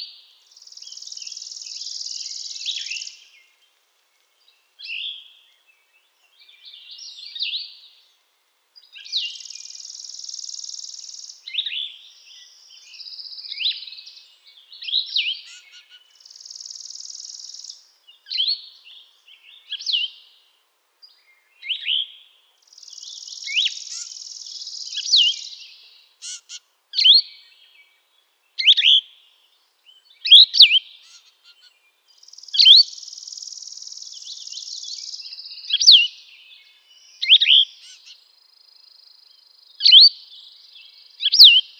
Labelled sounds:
Cassin's Vireo (Vireo cassinii)